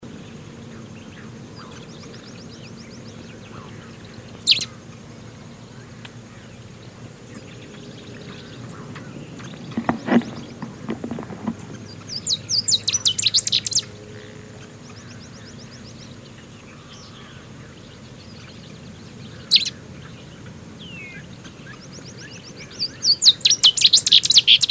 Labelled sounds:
Chestnut-throated Seedeater (Sporophila telasco)
- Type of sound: call, song
- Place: Guayas: 3 km E Pacoa Beach, Ecuador
- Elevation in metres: 10
- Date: 2002-03-09